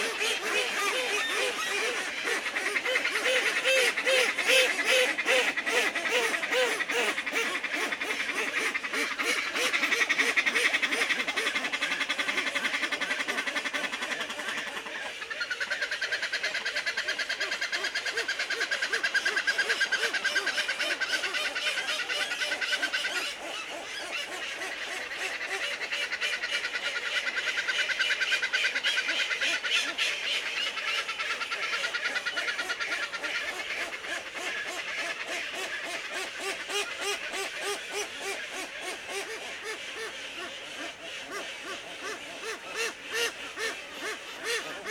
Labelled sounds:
Westland Petrel (Procellaria westlandica)